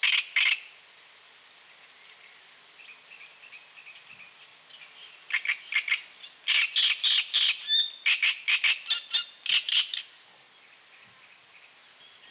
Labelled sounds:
Great Reed Warbler (Acrocephalus arundinaceus)
- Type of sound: song